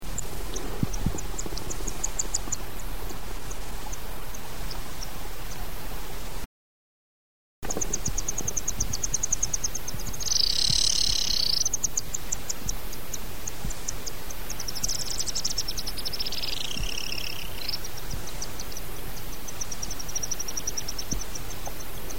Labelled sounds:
Cream-winged Cinclodes (Cinclodes albiventris)
- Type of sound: call, song
- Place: La Cumbre, near La Paz, La Paz 4650 -, Bolivia
- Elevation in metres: 5000
- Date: 1993-11-29 7:00